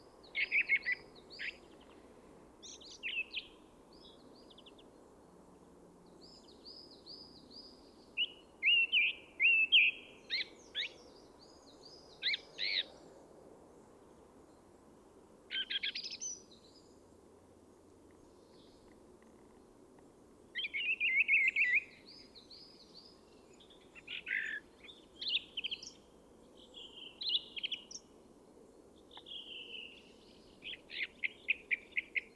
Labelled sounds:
Song Thrush (Turdus philomelos)
- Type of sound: song